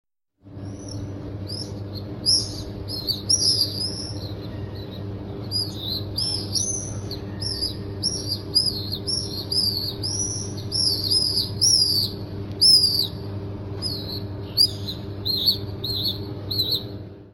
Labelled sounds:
Pallid Swift (Apus pallidus)
- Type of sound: call, flight call
- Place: Trento, Provincia di Trento, Trentino-Alto Adige, Italy
- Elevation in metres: 190
- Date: 2017-05-30 07:30